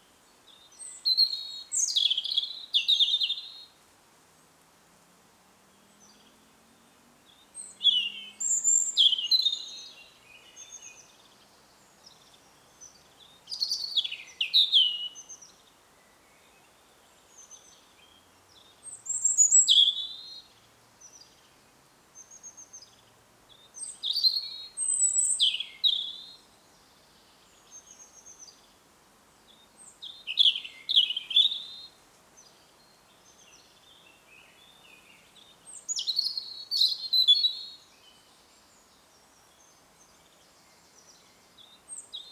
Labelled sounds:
European Robin (Erithacus rubecula)
- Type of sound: song